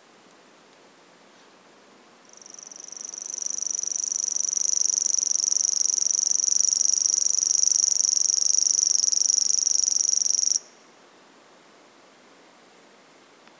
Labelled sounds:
Common Grasshopper Warbler (Locustella naevia)
- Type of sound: song